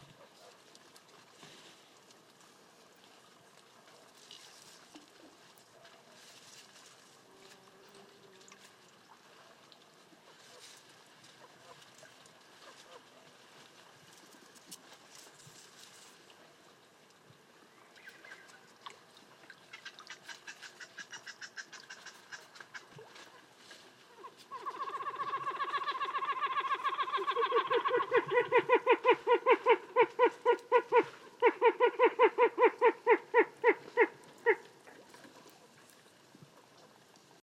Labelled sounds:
Pied-billed Grebe (Podilymbus podiceps)